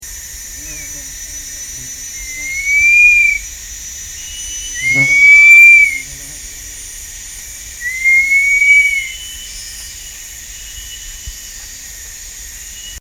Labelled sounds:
Crested Partridge (Rollulus rouloul)
- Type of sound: call
- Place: Johor, Panti Forest Reserve, Bunker Trail, cKm5, Malaysia
- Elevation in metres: 50
- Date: 2017-04-17 09:30